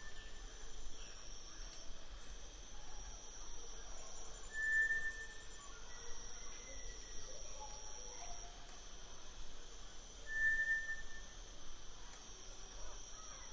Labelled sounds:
Bartlett's Tinamou (Crypturellus bartletti)
- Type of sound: song